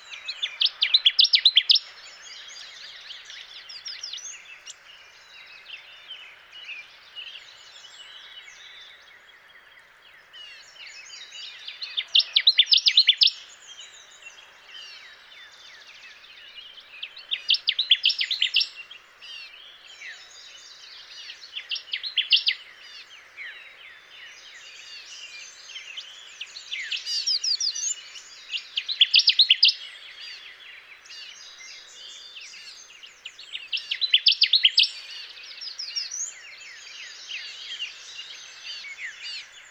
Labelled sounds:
Connecticut Warbler (Oporornis agilis)